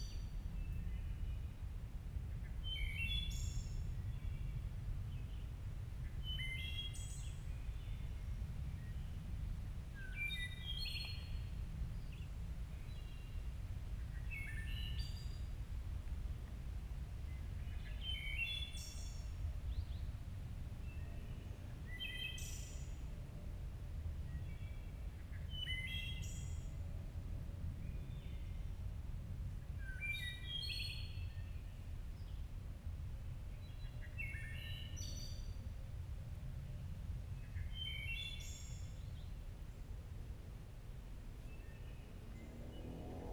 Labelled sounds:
Wood Thrush (Hylocichla mustelina)
- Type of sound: song